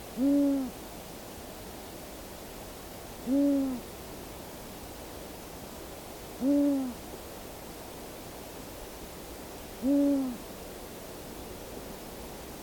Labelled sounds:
Long-eared Owl (Asio otus)
- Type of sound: song